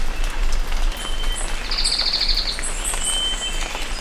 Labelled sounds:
Silvery-fronted Tapaculo (Scytalopus argentifrons)
- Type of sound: call
- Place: Monte Verde Cloud Forest Reserve, Costa Rica
- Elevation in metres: 1700
- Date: 2013-05-30 08:38